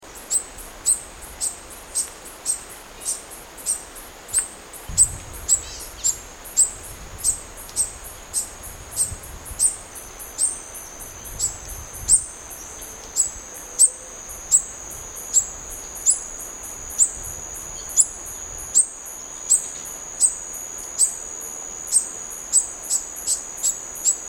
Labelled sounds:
Yellow-margined Flatbill (Tolmomyias flavotectus)
- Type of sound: call
- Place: Lura, northern Cocle Province, Panama
- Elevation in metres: 300
- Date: 2008-10-22 13:00
- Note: Two different sounds, an immature bird communicating with parent